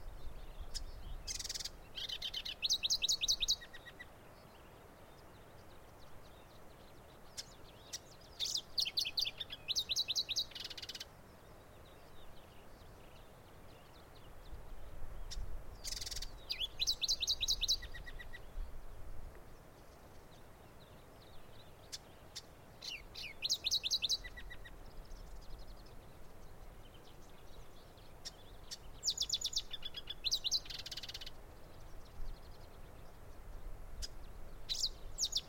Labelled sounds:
Dusky Sunbird (Cinnyris fuscus)
- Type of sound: song